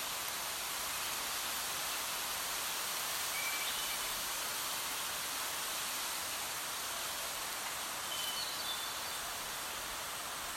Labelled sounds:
Hermit Thrush (Catharus guttatus)
- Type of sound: song